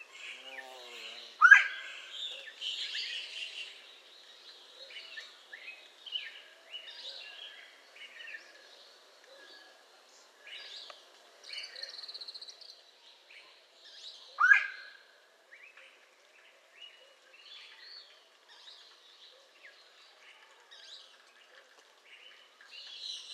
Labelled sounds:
Elegant Quail (Callipepla douglasii)